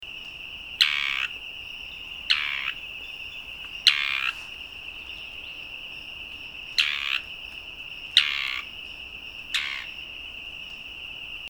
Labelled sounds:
Buff-throated Foliage-gleaner (Automolus ochrolaemus)
- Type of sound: call
- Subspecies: pallidigularis
- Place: Clarita Botero, Ibagué, Tolima, Colombia
- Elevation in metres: 1700
- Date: 2011-07-01 07:45